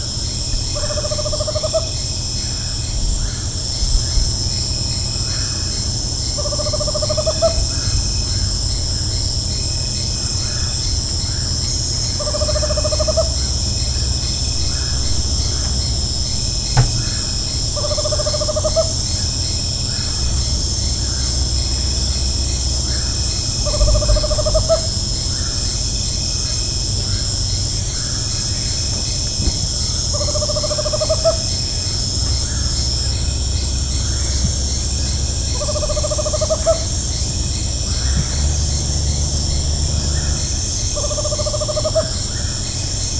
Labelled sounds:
Tropical Screech Owl (Megascops choliba)
- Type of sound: song
- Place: CICRA, PE, Peru
- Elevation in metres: 350
- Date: 2007-09-28 22:20
- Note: track T1353. Habitat: Clearing. Weather: humid, cloudy/smoky. Perch height: ?m. Distance to observer: ?m. Id-ed by: Voice. Sex of main vocalizer: ?. Number vocalizing: 1